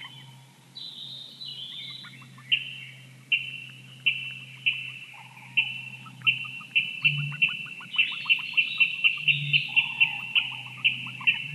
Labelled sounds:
Water Rail (Rallus aquaticus)
- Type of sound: song